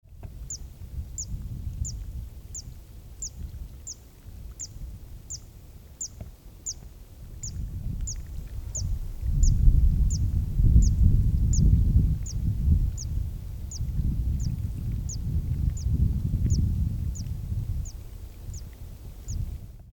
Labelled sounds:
Zitting Cisticola (Cisticola juncidis)
- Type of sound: song
- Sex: male
- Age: adult
- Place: Sveta Marija Na Krasu, Općina Buje, Piran, Slovenia
- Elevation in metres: 0
- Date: 2022-08-20 10:05
- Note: Recording: 80 Hz LCF Processing: Normalization (Audacity 3.2.1 on Win10)